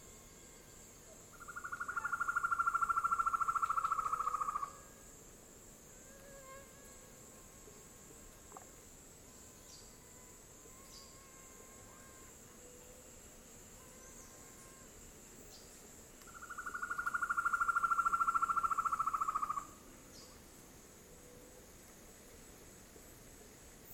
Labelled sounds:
Masked Antpitta (Hylopezus auricularis)
- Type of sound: song